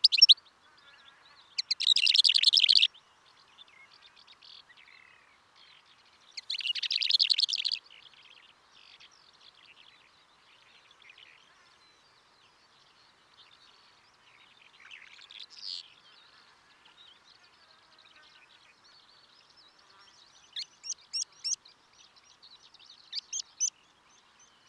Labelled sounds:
Calandra Lark (Melanocorypha calandra)
- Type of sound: song